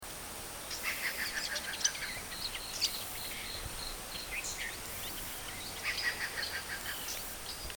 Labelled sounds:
Stork-billed Kingfisher (Pelargopsis capensis)
- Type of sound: song
- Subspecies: capensis
- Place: Molem National Park, Goa, India
- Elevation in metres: 70
- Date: 2010-01-10 09:05